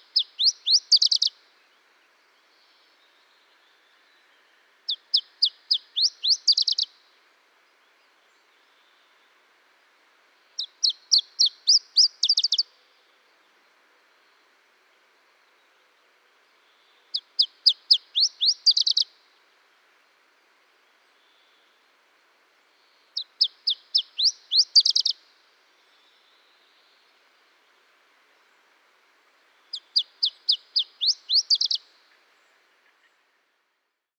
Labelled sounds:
Iberian Chiffchaff (Phylloscopus ibericus)
- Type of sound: song